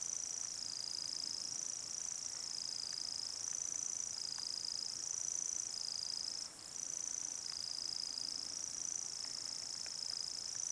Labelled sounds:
Common Grasshopper Warbler (Locustella naevia)
- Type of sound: song